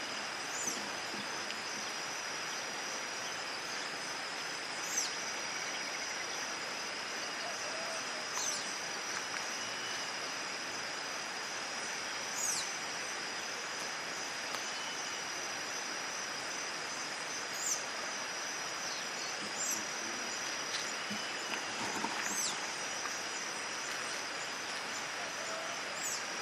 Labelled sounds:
Sayaca Tanager (Thraupis sayaca)
- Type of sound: call
- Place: Monte Alegre, Comunidade Tinguizal Kalunga, Goiás, Brazil
- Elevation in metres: 460
- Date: 2023-03-26 6:18